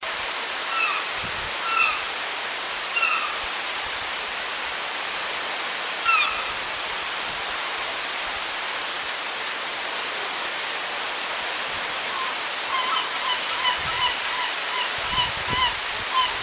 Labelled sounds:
American Herring Gull (Larus smithsonianus)
- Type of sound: call
- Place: Town Warf, Meteghan, Clare, Nova Scotia, Canada
- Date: 2015-07-01 21:20
- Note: Slightly distant; first short flight calls, then a long call. One individual